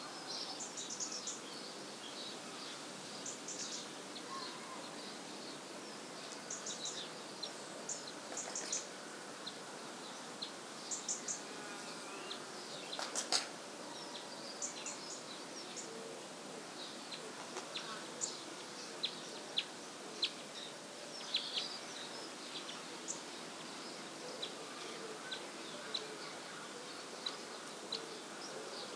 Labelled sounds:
Red Crossbill (Loxia curvirostra)
- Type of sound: call, flight call
- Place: Knott End-on-Sea, Fylde, Lancashire, England, United Kingdom
- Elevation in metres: 0
- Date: 2020-06-25 06:59
- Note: N6. Identification confirmed by Ralph Martin. Recorded using a Sony PCM-M10 digital audio recorder. Edited using Audacity; high pass filter